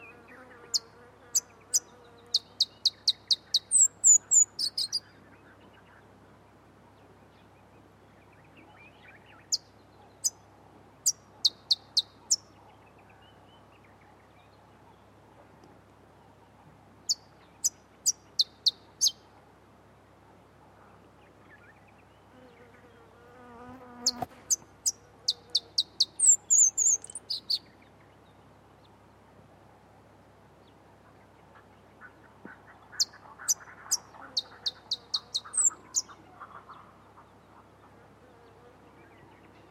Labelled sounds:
Marico Sunbird (Cinnyris mariquensis)
- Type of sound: song
- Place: Mabuasehube, Kgalagadi South, Kgalagadi District, Botswana
- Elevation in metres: 1000
- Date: 2017-12-17 06:30